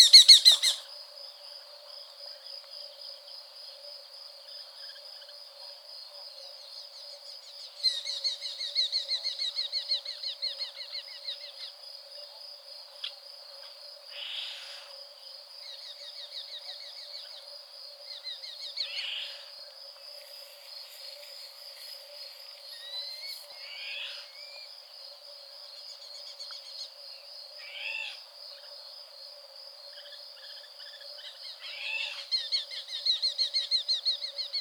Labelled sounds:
Red-footed Falcon (Falco vespertinus)